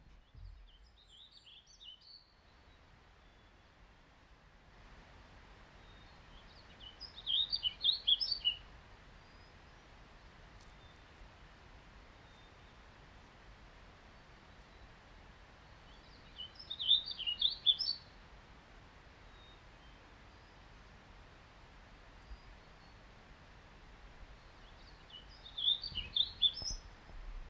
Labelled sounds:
Warbling Vireo (Vireo gilvus)
- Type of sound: song
- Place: Mount Revelstoke National Park. Columbia-Shuswap B (near Revelstoke), Columbia-Shuswap, British Columbia, Canada
- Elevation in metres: 1300
- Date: 2017-05-31 09:00